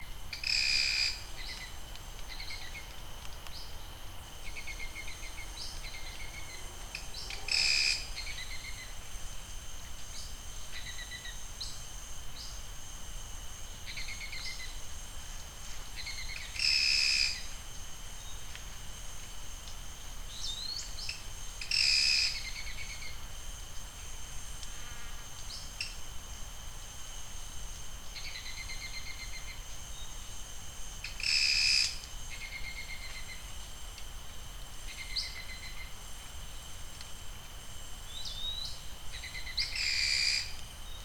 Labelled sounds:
Snethlage's Tody-Tyrant (Hemitriccus minor)
- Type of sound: song
- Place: Alta Floresta area, Mato Grosso, Brazil
- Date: 2005-07-23 16:00
- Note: ID certainty 80%. (Archiv. tape 374 side A track 1 seq. A)